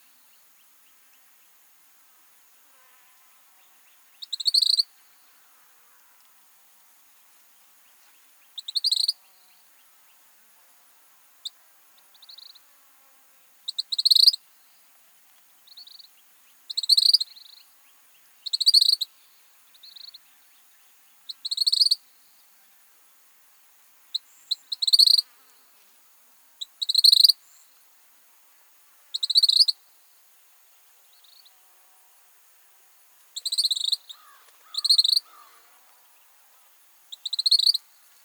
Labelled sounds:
Grey Kingbird (Tyrannus dominicensis)